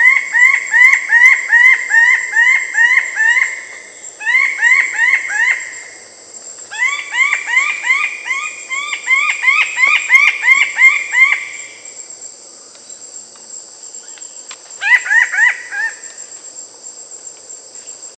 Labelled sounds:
Lesser Bird-of-paradise (Paradisaea minor)
- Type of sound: display